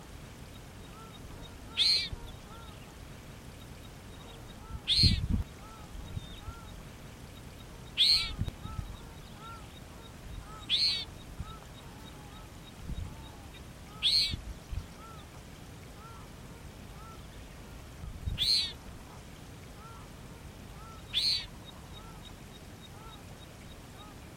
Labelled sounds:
Cape Longclaw (Macronyx capensis)
- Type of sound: call
- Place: Grahamstown, Western District, Eastern Cape, South Africa
- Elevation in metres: 650
- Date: 2015-09-25 12:30
- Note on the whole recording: Bird seen walking in short grass beside a settling pond and calling